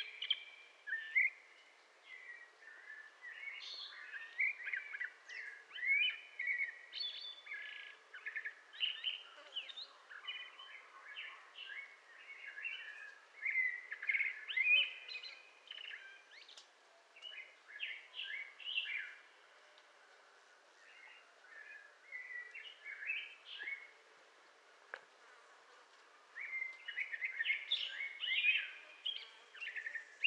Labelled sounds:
Rufous-backed Thrush (Turdus rufopalliatus)
- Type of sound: song